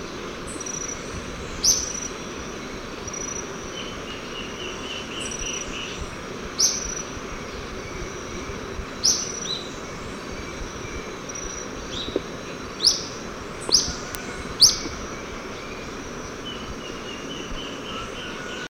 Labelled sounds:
Olive-faced Flatbill (Tolmomyias viridiceps)
- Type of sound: song